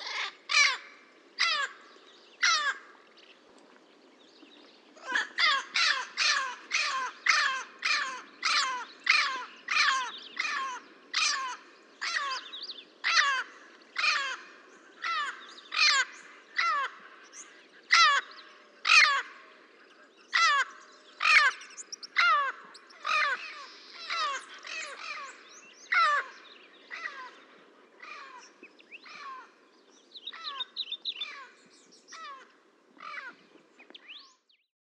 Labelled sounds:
Turquoise-fronted Amazon (Amazona aestiva)
- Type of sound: call